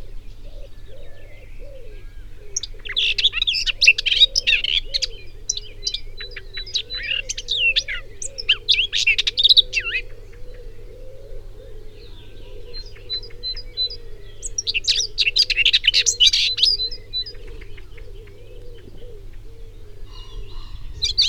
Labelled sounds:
Common Whitethroat (Curruca communis)
- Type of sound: song